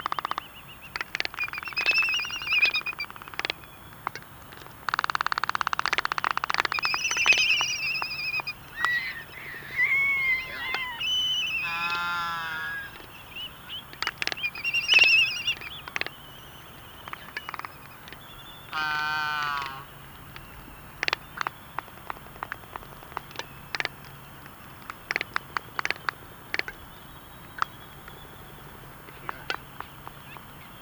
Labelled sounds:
Laysan Albatross (Phoebastria immutabilis)
- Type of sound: call